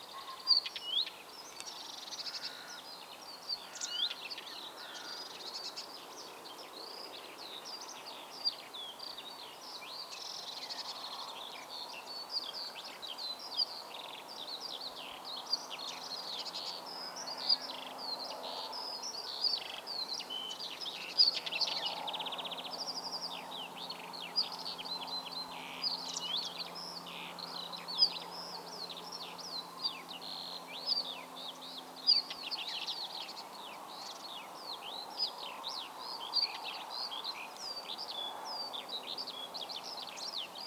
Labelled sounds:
Northern Wheatear (Oenanthe oenanthe)